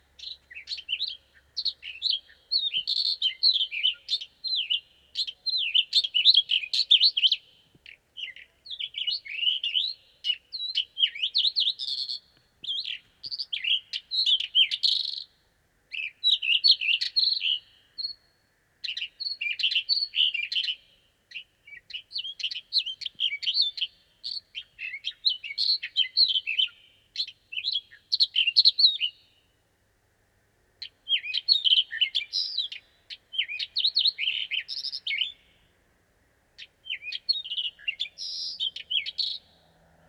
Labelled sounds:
Black Wheatear (Oenanthe leucura)
- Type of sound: song
- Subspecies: riggenbachi
- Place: south of Amerzgane, Province de Ouarzazate, Morocco
- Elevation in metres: 1300
- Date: 2019-02-23 08:53